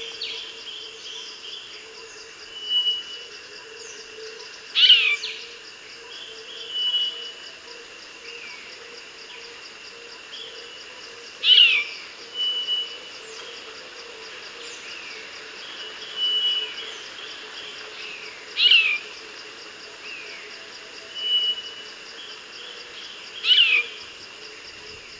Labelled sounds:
Copper-tailed Starling (Hylopsar cupreocauda)
- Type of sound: call